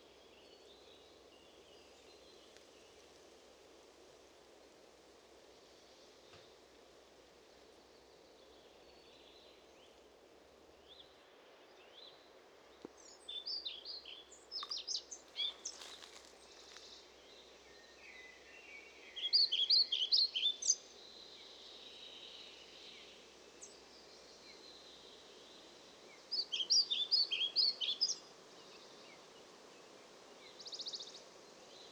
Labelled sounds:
European Pied Flycatcher (Ficedula hypoleuca)
- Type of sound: song